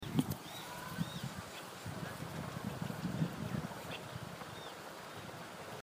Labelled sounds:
Collared Sparrowhawk (Accipiter cirrocephalus)
- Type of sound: call
- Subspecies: cirrocephalus
- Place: Coburg North, Victoria, Australia
- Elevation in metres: 50
- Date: 2015-01-26 14:30
- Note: A bird calling twice while flying over a park